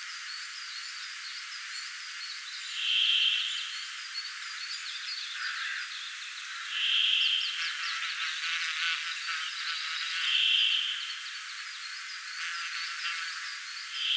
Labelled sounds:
Brambling (Fringilla montifringilla)
- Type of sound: call